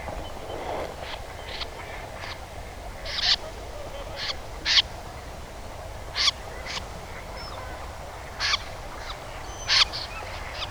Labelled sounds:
Common Snipe (Gallinago gallinago)
- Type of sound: flight call
- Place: Baix Ebre (near L'Ampolla), Tarragona, Catalunya, Spain
- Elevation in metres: 0
- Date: 2023-11-26 16:00